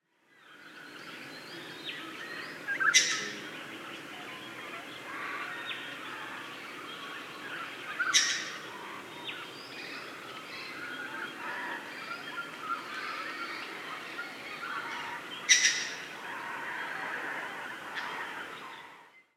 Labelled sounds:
Yellow-tufted Honeyeater (Lichenostomus melanops)
- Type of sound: call
- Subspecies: meltoni
- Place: Kings Plains National Park, New South Wales, Australia
- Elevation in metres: 900
- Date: 2018-09-11 08:30